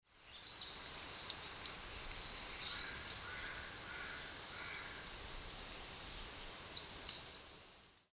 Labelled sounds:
Tytler's Leaf Warbler (Phylloscopus tytleri)
- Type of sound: call
- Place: Sau Kharak, Uttarakhand, India
- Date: 2019-04-22 5:37